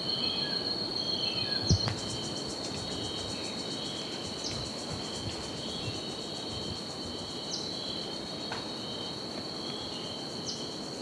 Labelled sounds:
Bronzy Inca (Coeligena coeligena)
- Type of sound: call